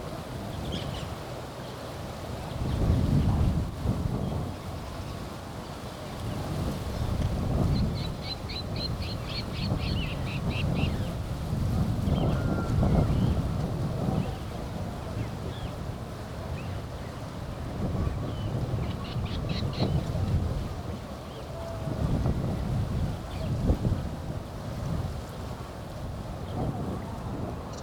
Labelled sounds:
Scissor-tailed Kite (Chelictinia riocourii)
- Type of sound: call